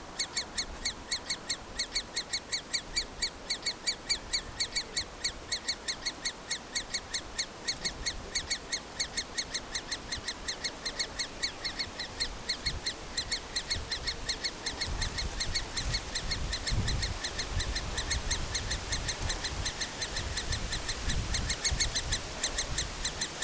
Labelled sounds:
Great Spotted Woodpecker (Dendrocopos major)
- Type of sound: begging call